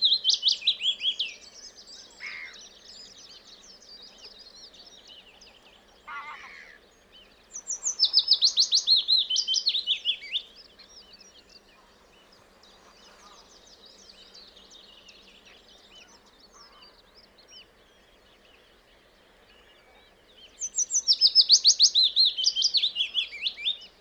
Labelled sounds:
Willow Warbler (Phylloscopus trochilus)
- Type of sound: song